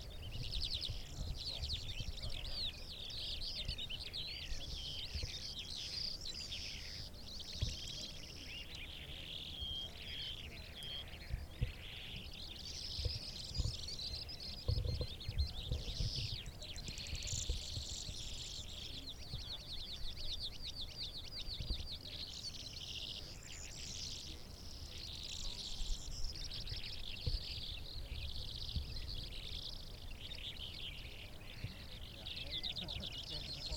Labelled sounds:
Calandra Lark (Melanocorypha calandra)
- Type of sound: song